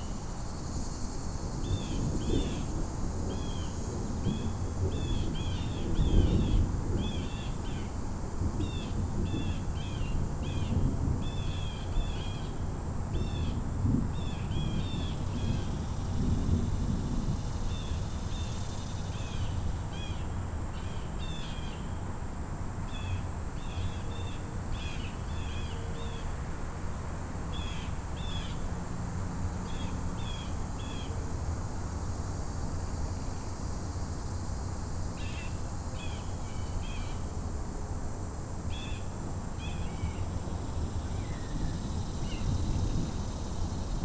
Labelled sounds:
Blue Jay (Cyanocitta cristata)
- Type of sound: call